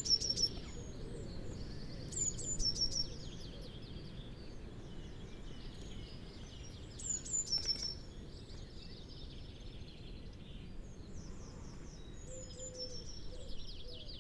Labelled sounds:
Eurasian Blue Tit (Cyanistes caeruleus)
- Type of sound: song